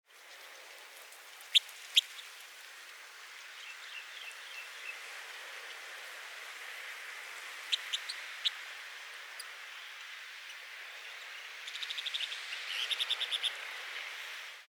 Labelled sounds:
Madagascar Plover (Charadrius thoracicus)
- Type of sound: call
- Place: Ampitsopitsoka Delta, Mitsinjo, Mahajanga Province, Madagascar
- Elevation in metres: 0
- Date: 2019-08-19